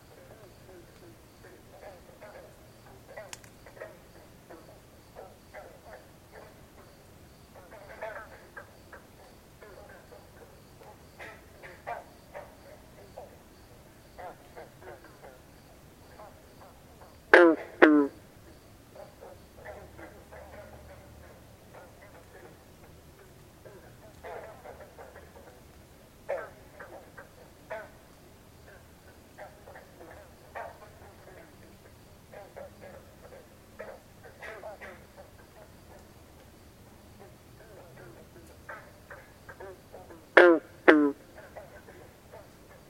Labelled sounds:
Bronze Frog (Aquarana clamitans)
- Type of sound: advertisement call